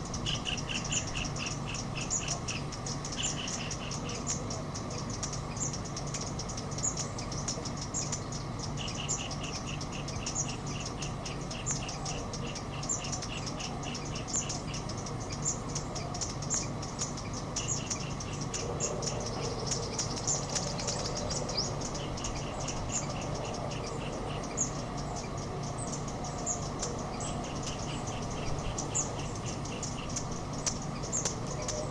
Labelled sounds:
Pale-billed Flowerpecker (Dicaeum erythrorhynchos)
- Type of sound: call
- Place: Udewalawa NP, Moneragala, Uva Province, Sri Lanka
- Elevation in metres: 100
- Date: 2017-03-24 09:00